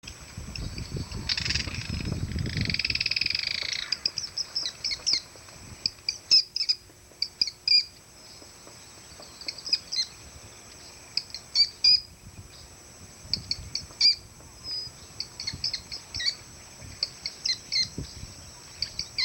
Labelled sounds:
Curve-billed Reedhaunter (Limnornis curvirostris)
- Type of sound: call, song
- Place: RPPN Pontal da Barra - Pelotas, Rio Grande do Sul, Brazil
- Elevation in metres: 0
- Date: 2007-11-25 10:19